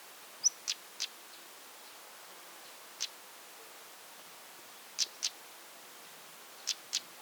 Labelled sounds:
European Stonechat (Saxicola rubicola)
- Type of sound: call
- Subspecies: rubicola
- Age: juvenile
- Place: Perpezat, Puy-de-Dôme, Auvergne-Rhône-Alpes, France
- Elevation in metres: 1300
- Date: 2019-08-05 20:00
- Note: (Probably male) juvenile calling from the top of a pine tree near a summer pasture in the Auvergne Volcanoes Regional Park. Distance: >10m Equipment: Tascam DR-100mkIII + Sennheiser ME66/K6 + Rycote Super Softie Edits: -6dB high-pass filter at 900Hz, +5dB amplification